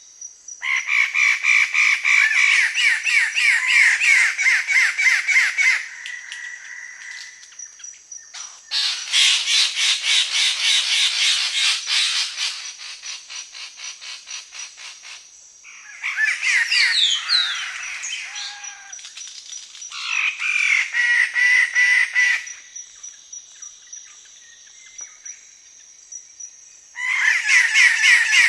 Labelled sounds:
Standardwing (Semioptera wallacii)